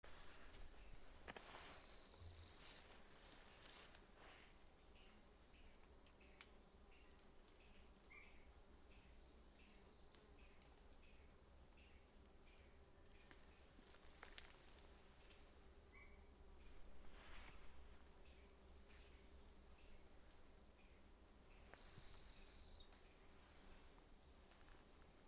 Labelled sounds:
Spotted Barbtail (Premnoplex brunnescens)
- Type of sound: song
- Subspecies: brunnescens
- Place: Huánuco: Paty Trail, Peru
- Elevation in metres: 2300
- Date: 2016-08-06 09:00